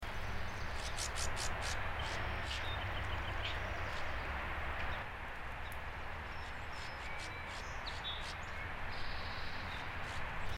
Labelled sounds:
Song Sparrow (Melospiza melodia)
- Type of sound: call
- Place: Swan Lake, Victoria, Vancouver Island, BC, Canada
- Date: 2013-05-01 09:29
- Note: chases in close proximity Recorded on a Marantz PMD661 recorder using a Sennheiser ME66 microphone